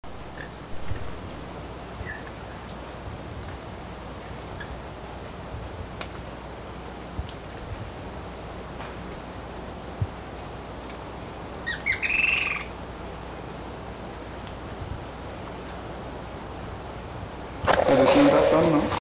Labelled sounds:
Black-throated Tody-Tyrant (Hemitriccus granadensis)
- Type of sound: song
- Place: Munchique National Park, Colombia
- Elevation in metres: 2500
- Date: 2007-04-04 07:51